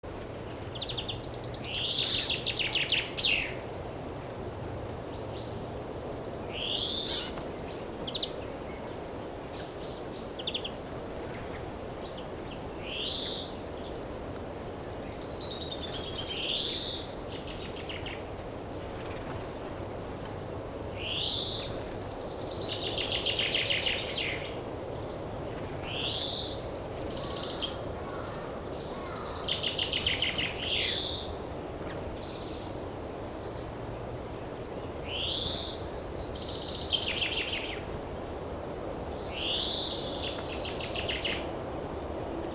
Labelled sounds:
European Greenfinch (Chloris chloris)
- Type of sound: call
- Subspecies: chloris
- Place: Burunduki, Krasnoarmeysky District, Chuvashia, Russian Federation
- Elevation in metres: 150
- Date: 2016-04-10 18:30